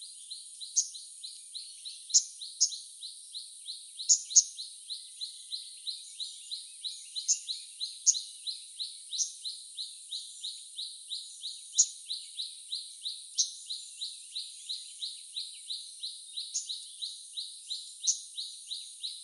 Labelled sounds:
Yellow-vented Flowerpecker (Dicaeum chrysorrheum)
- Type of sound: call
- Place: Kaeng Krachan National Park, Panoenthung Campsite, Km 30-32, Phetchaburi, Thailand
- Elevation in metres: 950
- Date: 2015-02-02 10:30